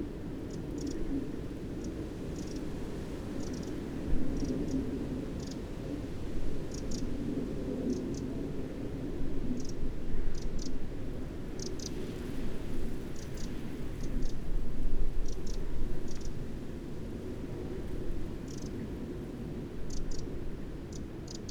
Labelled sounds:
Eurasian Wren (Troglodytes troglodytes)
- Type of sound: call